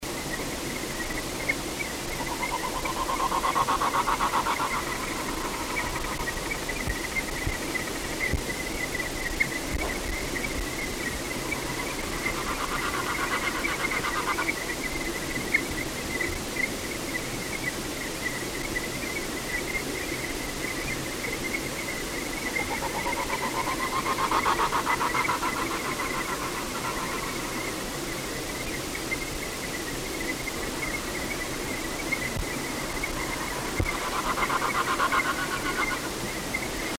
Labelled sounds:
Noble Snipe (Gallinago nobilis)
- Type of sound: Song
- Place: Finca Indostan, sobre Vereda La Cascada, Anzoategui, Tolima, Colombia
- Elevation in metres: 3500
- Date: 1999-08-11 18:53